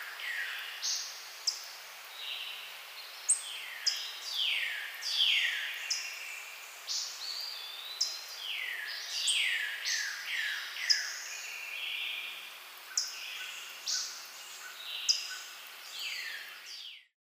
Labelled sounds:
Hooded Warbler (Setophaga citrina)
- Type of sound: call